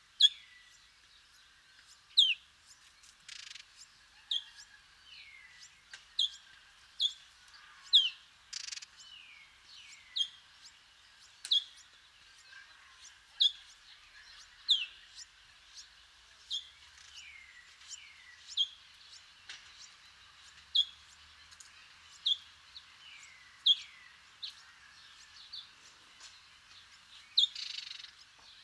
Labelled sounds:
Streak-backed Oriole (Icterus pustulatus)
- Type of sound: call